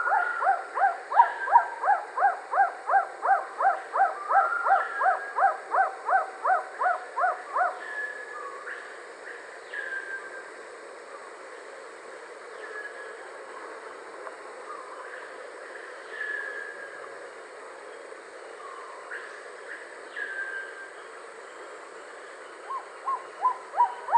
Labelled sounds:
Black-tailed Trogon (Trogon melanurus)
- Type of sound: song